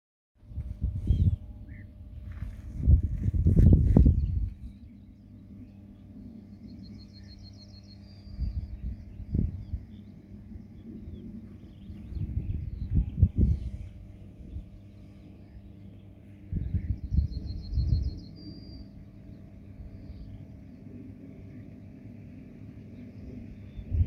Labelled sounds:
European Bee-eater (Merops apiaster)
- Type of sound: flight call
- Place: Uckermark (near Randowtal), Brandenburg, Germany
- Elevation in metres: 60
- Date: 2021-05-03 07:00